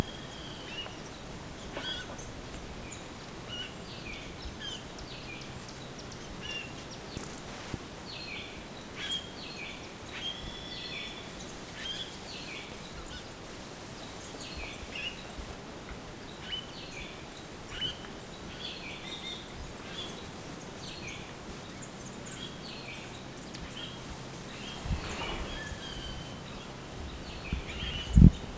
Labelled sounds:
Southern Mountain Cacique (Cacicus chrysonotus)
- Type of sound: call, flight call
- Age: adult
- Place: Trocha Mono, Reserva Abra Patricia-Alto Nieva, Amazonas, Peru
- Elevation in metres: 2300
- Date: 2022-11-14 15:30